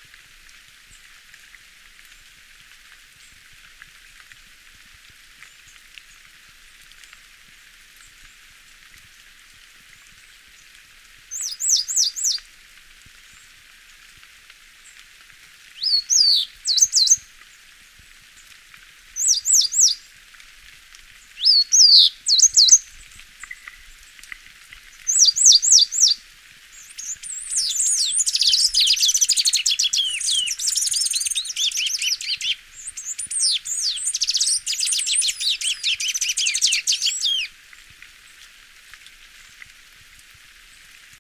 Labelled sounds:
Tricolored Brushfinch (Atlapetes tricolor)
- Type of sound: song